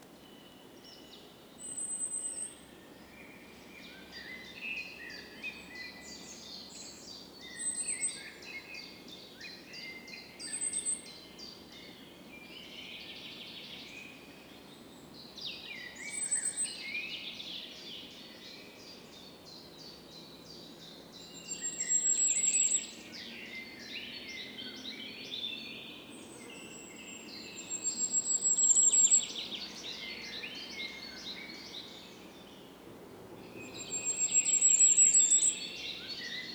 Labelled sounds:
Common Firecrest (Regulus ignicapilla)
- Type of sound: song
- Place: Gmina Rydzyna (near Kąkolewo), Leszno County, Greater Poland Voivodeship, Poland
- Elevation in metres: 130
- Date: 2023-05-01 07:30